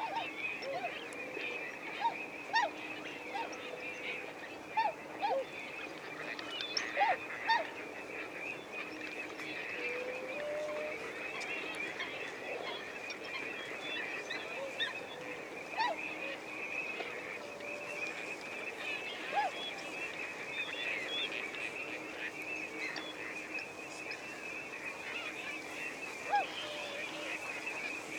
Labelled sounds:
Tundra Swan (Cygnus columbianus)
- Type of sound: call